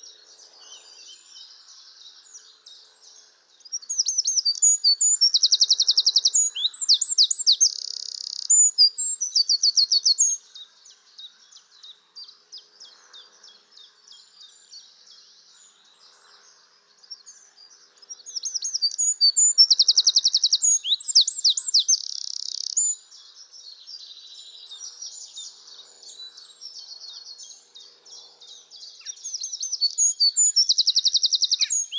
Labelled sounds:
Eurasian Wren (Troglodytes troglodytes)